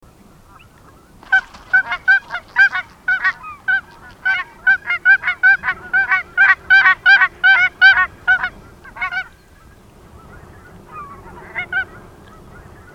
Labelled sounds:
Cackling Goose (Branta hutchinsii)
- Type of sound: call
- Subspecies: taverneri
- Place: Snake River, Teller Highway, Nome Census Area, Alaska, United States
- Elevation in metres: 10
- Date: 2013-05-24 21:00
- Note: calls from a pair of birds flushing off a small pond surrounded by tundra and willows